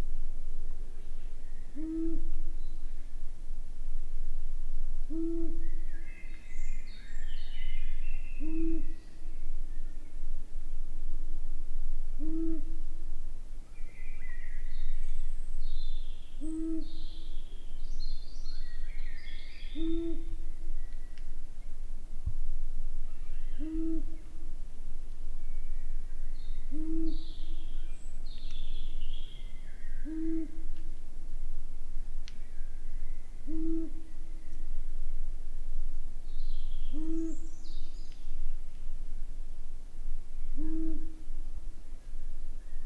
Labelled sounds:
Long-eared Owl (Asio otus)
- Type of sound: song